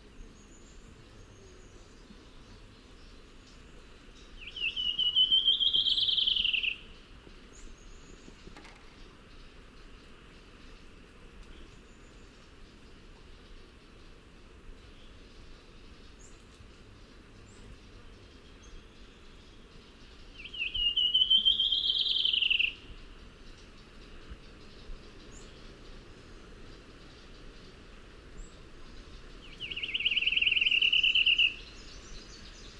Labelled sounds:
Stripe-throated Jery (Neomixis striatigula)
- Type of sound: song